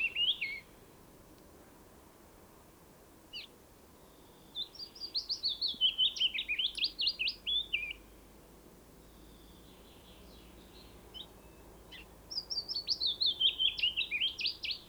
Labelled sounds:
Willow Warbler (Phylloscopus trochilus)
- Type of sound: song